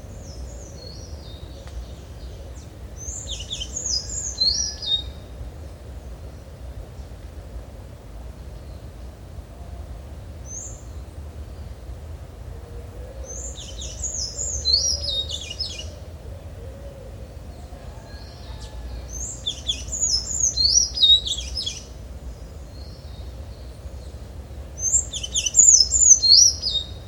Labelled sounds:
Sayaca Tanager (Thraupis sayaca)
- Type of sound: song